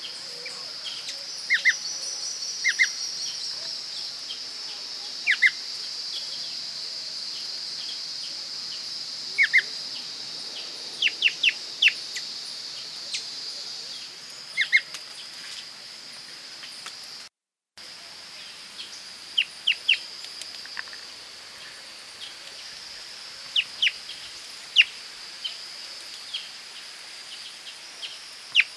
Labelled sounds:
Rufous-margined Antwren (Herpsilochmus rufimarginatus)